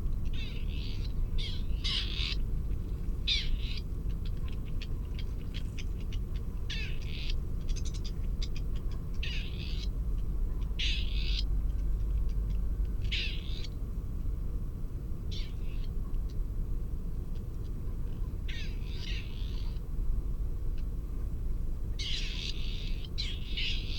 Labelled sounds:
Grey Partridge (Perdix perdix)
- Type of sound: call